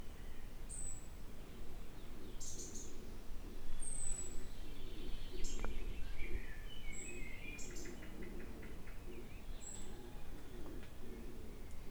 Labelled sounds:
Trocaz Pigeon (Columba trocaz)
- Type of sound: call
- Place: Madeira Island (near São Gonçalo), Madeira, Portugal
- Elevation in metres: 500
- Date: 2019-06-21 10:00
- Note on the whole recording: One of several Trocaz Pigeons present and feeding among laurel trees (species unknown). Despite being quite close - usually within 30m - the strength of the vocals is weak, through being low and not loud. Even on sonograms, the graphed display is so low that the voice's pictorial representation is extremely 'murky' and the notes that make up the sound are cramped along the bottom axis of the sonogram. Listening is, therefore, better than trying to interpret the sequence from the sonogram. To complicate matters, Robins, Blackbirds, Chaffinch and (less easy to hear due to distance) Blackcap are calling in the clip. Another recording of a different Trocaz Pigeon is here: XC488808. The basic pattern consists of four notes in one verse. One one full broadcast contains, say, three or four verses, and the last note in the last verse is sometimes dropped. Although not the best mnemonic, one that was coined by Derek Goodwin on page 73 in PIGEONS AND DOVES OF THE WORLD (British Museum, Natural History, 1970), will suffice. Derek Goodwin listened to calls from a captive bird, so he had a considerable advantage in hearing the sound without straining to discern its detail. His handle describes the four notes. The first two are very similar and are, to all intents, paired [hence: 'coo, coo']; the third note is longer and slightly louder - making it the most emphatic note of the verse ['coooo']; the fourth note follows hot-on-the-heels of the third note and serves to terminate the verse. It is also the shortest and quietest note '['cook']. So, following Goodwin (I have added an elipsis to Goodwin's handle, after the first two notes, because I feel that the small gap that occurs here deserves to be flagged) you get : coo,coo ... coooo, cook. On the clip, the calling occurs in three bursts: at 0:1 until the 12th second (four full verses of four notes); from 0:38 until the 46th second (three full verses, followed by an aborted attempt at a fourth verse); from 1:09 until 1 minute and 20 seconds (three full verses with all four notes, followed by a last verse of three notes - the final 'cook' note being left out). Trocaz Pigeon is endemic to Madeira. Lying 500km to the south, several islands among the Canary Islands are home to another endemic pigeon - Bolle's Pigeon. Apparently, both species are derived from a common ancestor - believed to resemble Woodpigeon. Bolle's Pigeon is said to have diverged from its ancestor several million years ago; quite when Trocaz Pigeon did the same I do not know. Another intriguing question is : how long have Bolle's and Trocaz Pigeons been isolated from each other? This becomes fascinating because, vocally, they appear to be similar. On Madeira, I attracted Trocaz Pigeons to recordings of Bolle's. You can listen to the sound of Bolle's Pigeon here XC270048. This recording was made by Peter Boesman. Just as for my description (above) of Trocaz Pigeon, you can use the same mnemonic for Bolle's Pigeon. The bird's voice, on P Boesman's recording and others on Xeno-canto, such as that made by Rob van Bemmelen XC122545, also follows the same pattern: 'coo, coo ... coooo, cook'. Hence, on Peter Boesman's clip, the opening 12 seconds contain four verses; at 0:22 there is a single verse; at 0:34 there are four verses - on the last verse the bird drops the final 'cook'; at 0:55, there are three full verses. The low and fairly muffled nature of the sound do not help a human ear discern all of the notes all of the time. In fact, listening to different callers, it is not unusual, once you know 'the code', to spot the occasional habit of omitting a note or putting a note out of sequence. Woodpigeon, that also has a consistent code, does the same. It seems bizarre in this day and age, but it is rare to find any written description that explains the pattern in Woodpigeon vocals. For that reason, I mentioned it in the notes that accompany this recording: XC193757